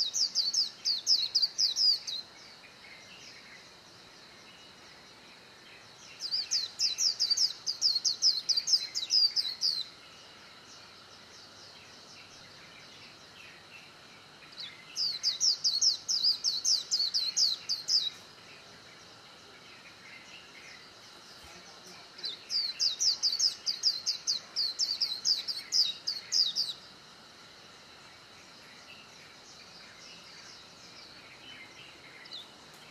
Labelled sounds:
Swinhoe's White-eye (Zosterops simplex)
- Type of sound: song